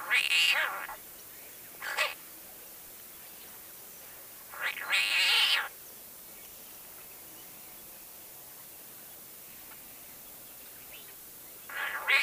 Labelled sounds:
Tricolored Blackbird (Agelaius tricolor)
- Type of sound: song